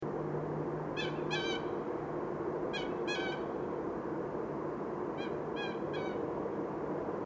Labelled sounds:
Eurasian Coot (Fulica atra)
- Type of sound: flight call
- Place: Thames View Hill, Chafford Hundred, United Kingdom
- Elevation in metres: 30
- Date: 2018-04-06 23:00
- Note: part of a nocturnal recording session